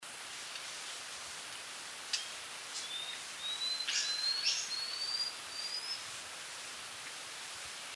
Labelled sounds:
Black-fronted Piping Guan (Pipile jacutinga)
- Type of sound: song
- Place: Parque Estadual Intervales, Guapiara, São Paulo, Brazil
- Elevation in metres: 850
- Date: 2017-06-11 9:10
- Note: DCB 735-1